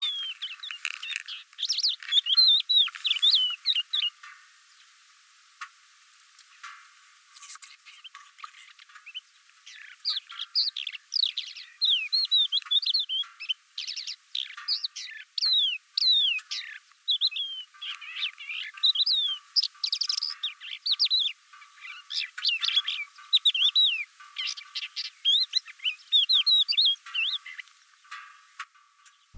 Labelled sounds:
Crested Lark (Galerida cristata)
- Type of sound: song
- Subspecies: magna
- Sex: male
- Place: Forish District, Jizzakh Province, Uzbekistan
- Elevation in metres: 550
- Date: 2014-05-07 09:30